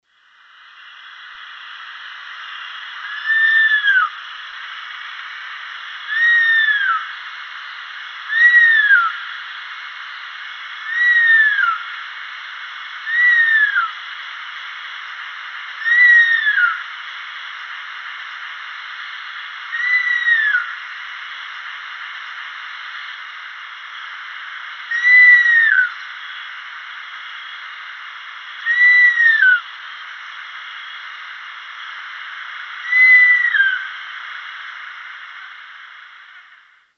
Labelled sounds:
Harpy Eagle (Harpia harpyja)
- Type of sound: song
- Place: Currupira das Araras, Mato Grosso, Brazil
- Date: 1998-10-29